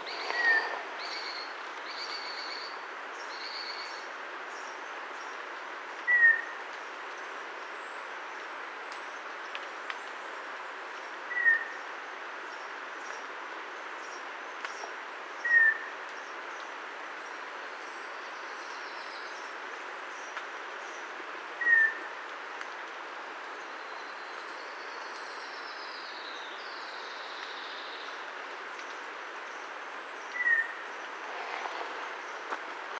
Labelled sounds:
Red-and-white Antpitta (Grallaria erythroleuca)
- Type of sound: call